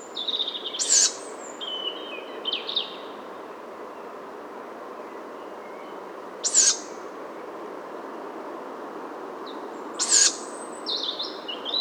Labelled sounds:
Tawny Owl (Strix aluco)